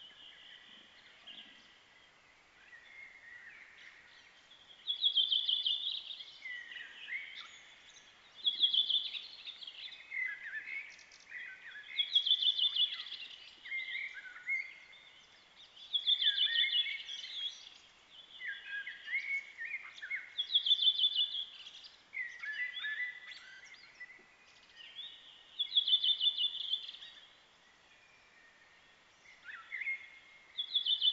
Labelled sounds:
Redwing (Turdus iliacus)
- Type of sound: song